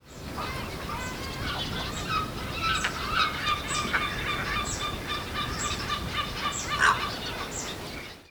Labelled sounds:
Yellow-legged Gull (Larus michahellis)
- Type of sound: call
- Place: Quelfes, Olhão, Faro, Portugal
- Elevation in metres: 0
- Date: 2022-03-25 16:58